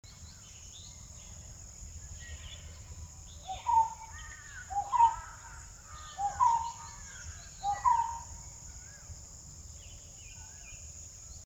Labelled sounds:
Lineated Barbet (Psilopogon lineatus)
- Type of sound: call
- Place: Jankholi, Chitwan, Nepal
- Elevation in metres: 200
- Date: 2017-04-04 08:14